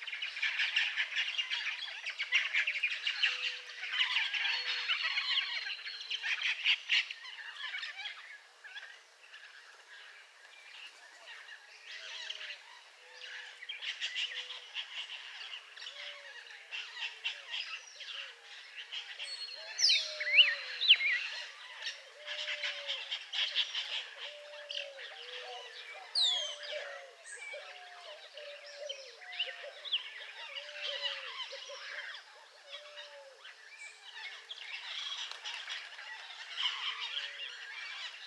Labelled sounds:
White-fronted Amazon (Amazona albifrons)
- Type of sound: call